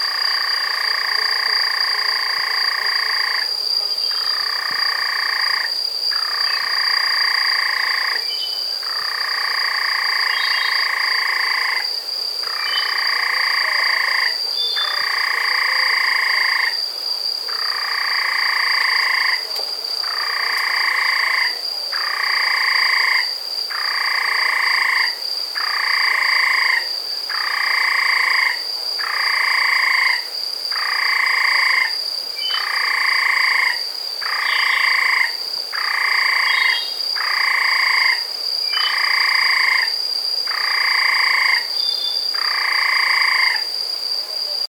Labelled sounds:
Stiles's Tapaculo (Scytalopus stilesi)
- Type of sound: song